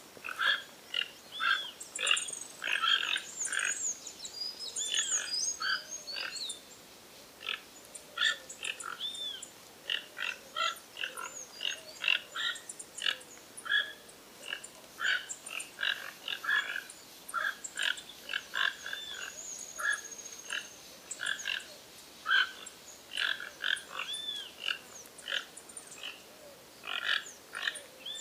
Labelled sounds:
Toco Toucan (Ramphastos toco)
- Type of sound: song
- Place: Taquaritinga, São Paulo, Brazil
- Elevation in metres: 600
- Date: 2020-11-26 17:50